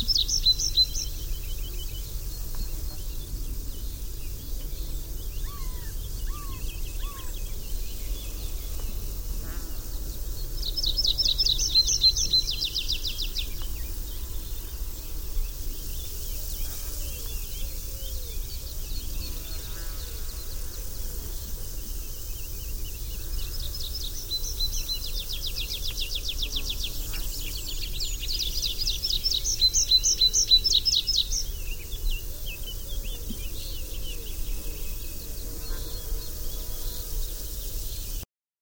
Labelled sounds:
Tree Pipit (Anthus trivialis)
- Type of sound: song